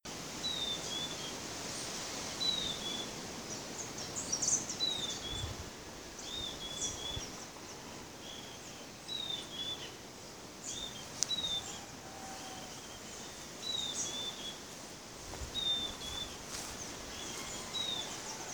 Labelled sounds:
Southern Beardless Tyrannulet (Camptostoma obsoletum)
- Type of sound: song
- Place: El Valle de Antón, Antón, Provincia de Coclé, Panama
- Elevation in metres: 600
- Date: 2014-01-17 09:30